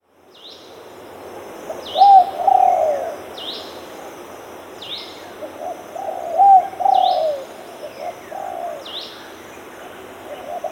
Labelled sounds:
Spotted Dove (Spilopelia chinensis)
- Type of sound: song
- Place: Entrance Road, Sakaerat Environmental Research Station, Thailand
- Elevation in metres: 360
- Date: 2014-07-02 18:30